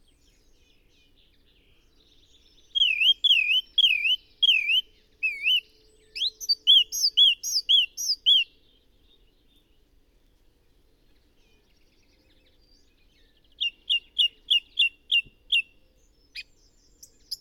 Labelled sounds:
Song Thrush (Turdus philomelos)
- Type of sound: song